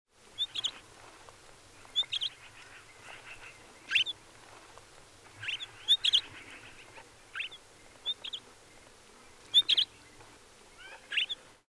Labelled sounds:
Pine Grosbeak (Pinicola enucleator)
- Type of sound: Location Call
- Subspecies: montana
- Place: Mary Ann Creek Rd, Okanogan Co., Washington, United States
- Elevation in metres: 1164
- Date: 2010-01-31 14:10
- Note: A flock of mostly males along the road